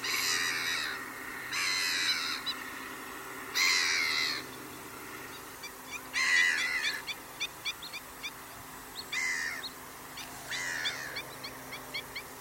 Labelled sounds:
Black-headed Gull (Chroicocephalus ridibundus)
- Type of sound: call
- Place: Paul de Lagos, Lagos, Faro, Portugal
- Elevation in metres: 30
- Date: 2022-08-24 11:40